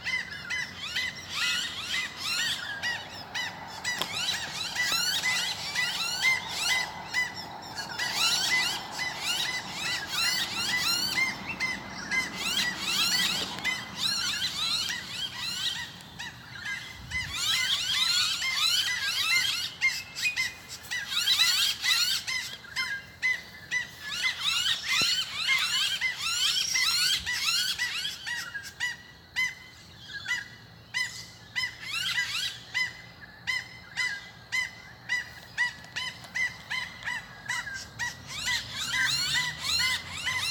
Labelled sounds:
Noisy Friarbird (Philemon corniculatus)
- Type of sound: call